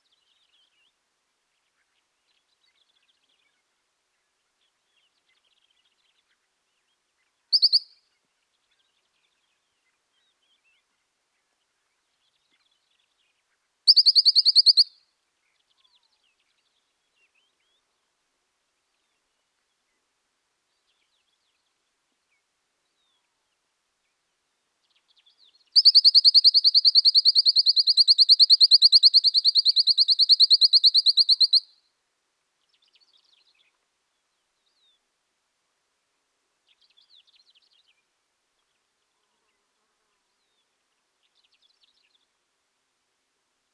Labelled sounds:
Pleske's Ground Jay (Podoces pleskei)
- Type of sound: song